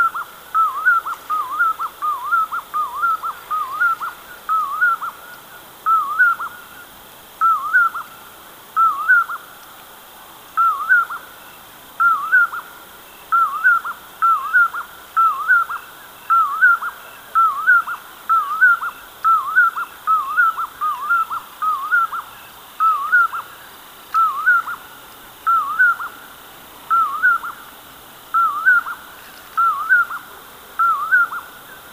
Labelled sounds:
Common Poorwill (Phalaenoptilus nuttallii)
- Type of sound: song